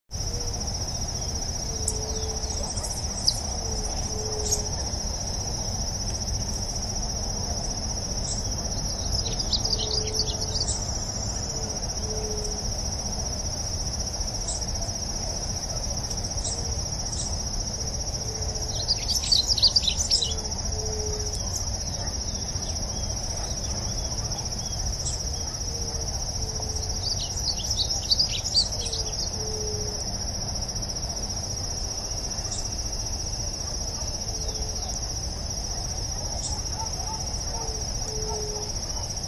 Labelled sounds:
Glaucous-blue Grosbeak (Cyanoloxia glaucocaerulea)
- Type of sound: song
- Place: Salto, Departamento de Salto, Uruguay
- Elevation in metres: 30
- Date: 2016-10-29 18:30